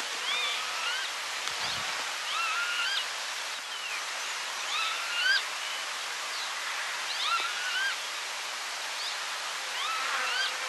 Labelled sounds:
Northern Lapwing (Vanellus vanellus)
- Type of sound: call
- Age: adult
- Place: Villafáfila- Zamora, Spain
- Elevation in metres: 700
- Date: 2023-05-15 11:30